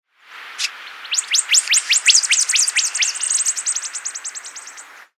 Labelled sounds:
Tit-like Dacnis (Xenodacnis parina)
- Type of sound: call, song
- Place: Huascaran NP, E side Abra Portachuelo, Ancash dept., Peru
- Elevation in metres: 4200
- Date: 2016-12-04